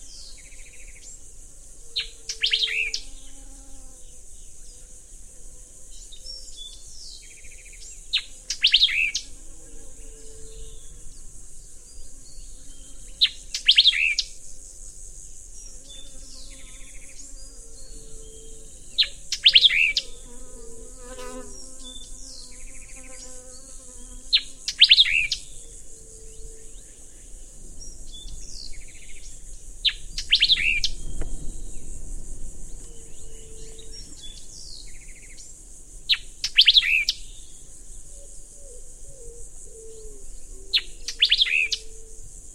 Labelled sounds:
White-eyed Vireo (Vireo griseus)
- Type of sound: song